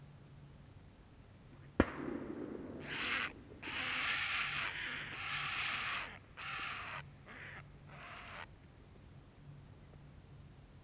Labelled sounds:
Grey Heron (Ardea cinerea)
- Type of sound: alarm call, call
- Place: Gmina Rydzyna (near Dąbcze), leszczyński, wielkopolskie, Poland
- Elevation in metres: 90
- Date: 2019-08-27 02:15
- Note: After far hunters shot. Nocturnal recording at small water reservoir (40 ha) close to small city. Recorder Zoom H1